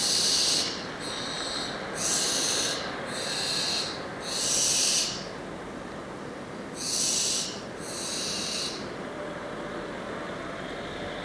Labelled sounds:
Western Barn Owl (Tyto alba)